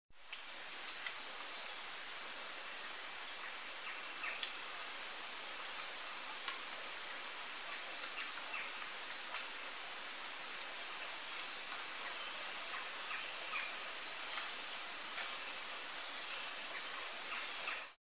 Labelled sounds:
Spotted Barbtail (Premnoplex brunnescens)
- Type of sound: call, song
- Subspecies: brunnescens
- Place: Pichincha: Reserva Maquipucuna, Ecuador
- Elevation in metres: 1950
- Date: 1993-03-07 07:10